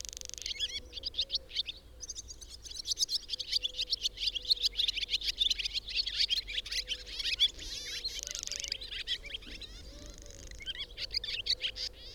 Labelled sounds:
Barn Swallow (Hirundo rustica)
- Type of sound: song